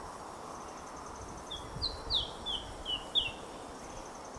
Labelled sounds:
Splendid Sunbird (Cinnyris coccinigastrus)
- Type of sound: masl approx song
- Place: Shai Hills Reserve, Ghana
- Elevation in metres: 30
- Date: 2021-10-28 10:00